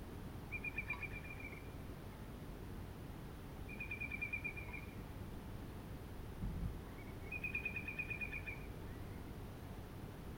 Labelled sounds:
Eurasian Whimbrel (Numenius phaeopus)
- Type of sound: nocturnal flight call
- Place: Tredrez, France
- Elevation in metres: 10
- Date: 2020-04-16 05:30